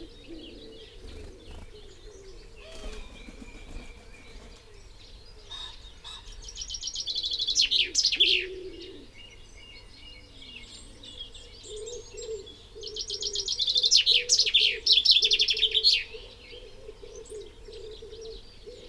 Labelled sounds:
Common Chaffinch (Fringilla coelebs)
- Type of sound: song